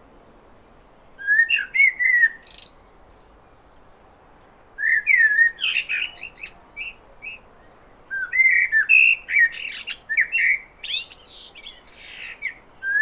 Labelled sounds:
Common Blackbird (Turdus merula)
- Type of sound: song